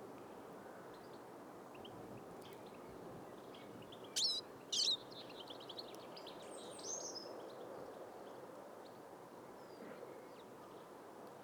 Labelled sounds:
Eurasian Siskin (Spinus spinus)
- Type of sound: song